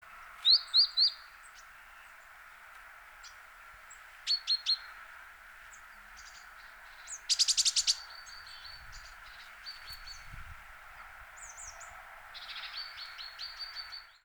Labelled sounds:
Great Tit (Parus major)
- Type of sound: call
- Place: Gmina Kozłowo, Działdowo County, Warmian-Masurian Voivodeship, Poland
- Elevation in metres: 160
- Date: 2013-11-14 12:00